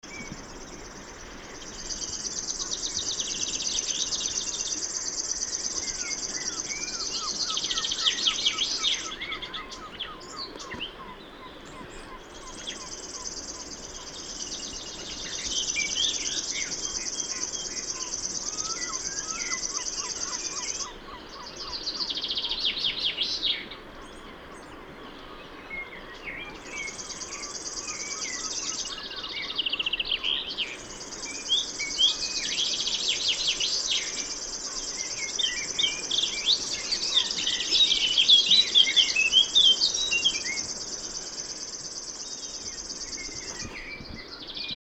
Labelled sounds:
River Warbler (Locustella fluviatilis)
- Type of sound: song
- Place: Tierp, Uppsala län, Sweden
- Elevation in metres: 0
- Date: 2017-06-09 09:56